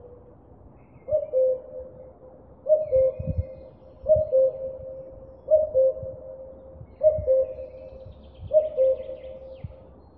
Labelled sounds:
Common Cuckoo (Cuculus canorus)
- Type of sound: song
- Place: Klokočevik, Općina Garčin, Brodsko-posavska županija, Croatia
- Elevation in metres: 200
- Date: 2021-04-30 09:30
- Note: low pass filter